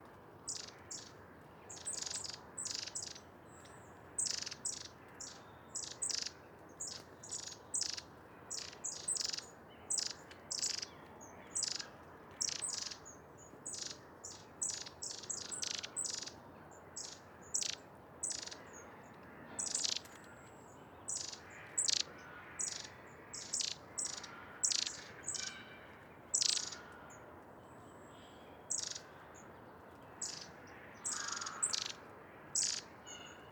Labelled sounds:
Long-tailed Tit (Aegithalos caudatus)
- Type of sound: call
- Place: Redhouse, North Yorkshire, England, United Kingdom
- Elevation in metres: 10
- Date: 2020-12-13 08:00
- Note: tserrrr calls small flock